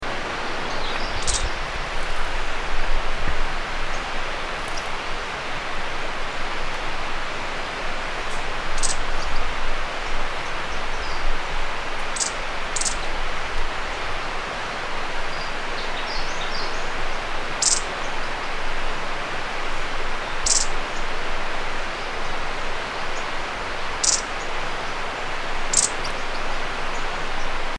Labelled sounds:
Golden-breasted Fulvetta (Lioparus chrysotis)
- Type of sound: call
- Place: Foping Nature Reserve, Qinling Mountains, Shaanxi, China
- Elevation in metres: 1500
- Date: 2012-05-21 15:50
- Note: in dense bamboo